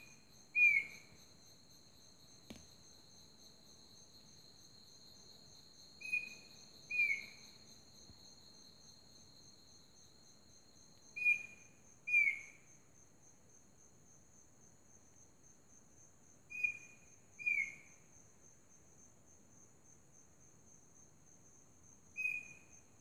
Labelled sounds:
Chestnut-backed Antbird (Poliocrania exsul)
- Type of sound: song